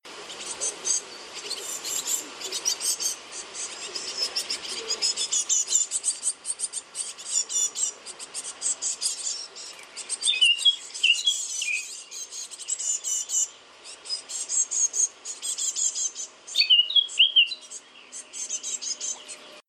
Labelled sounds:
Great Tit (Parus major)
- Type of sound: begging call, call
- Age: juvenile
- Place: Arrondissement d'Épernay (near Épernay), Marne, Grand Est, France
- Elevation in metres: 70
- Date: 2022-05-24 11:00